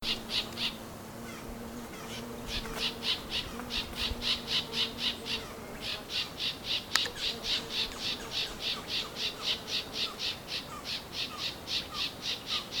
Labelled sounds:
Blue-headed Vireo (Vireo solitarius)
- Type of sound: alarm call
- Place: Finca El Pilar, San Cristobal El Bajo, Sacatepequez, Guatemala
- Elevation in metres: 1700
- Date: 2016-12-04 11:30